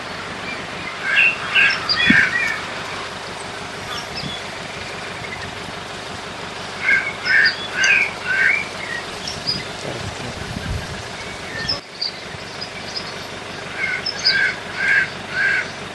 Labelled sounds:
Golden-green Woodpecker (Piculus chrysochloros)
- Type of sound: song
- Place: Geossítio ponte de pedra, Nova Olinda, Ceará, Brazil
- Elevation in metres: 800
- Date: 2019-01-08 10:01